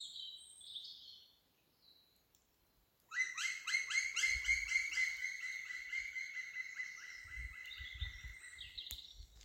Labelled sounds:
Black Woodpecker (Dryocopus martius)
- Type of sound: alarm call, flight call
- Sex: female
- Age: adult
- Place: Sila National Park, Province of Cosenza, Calabria, Italy
- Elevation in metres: 1600
- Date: 2022-05-11 11:20